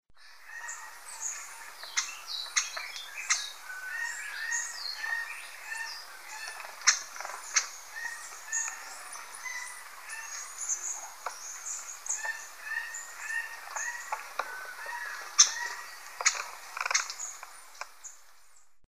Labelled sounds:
Smoky-brown Woodpecker (Leuconotopicus fumigatus)
- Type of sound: alarm call
- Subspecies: fumigatus
- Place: Pichincha: Tandayapa ridge 3 km SSW Tandayapa, Ecuador
- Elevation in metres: 2000